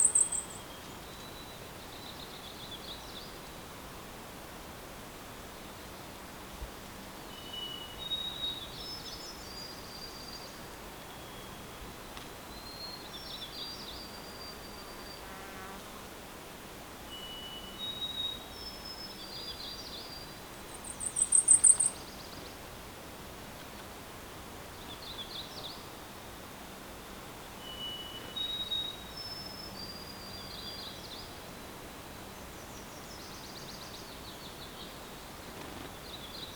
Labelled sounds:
Blackpoll Warbler (Setophaga striata)
- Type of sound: song